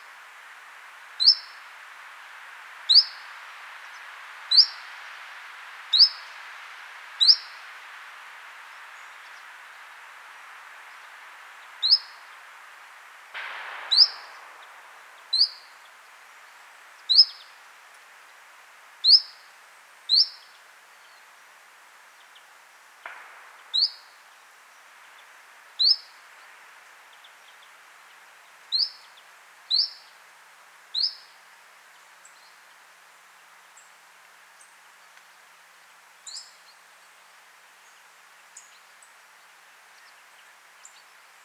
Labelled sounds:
Common Chiffchaff (Phylloscopus collybita)
- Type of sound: call